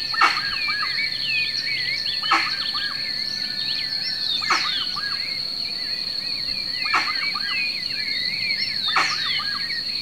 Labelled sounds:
Yungas Guan (Penelope bridgesi)
- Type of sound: call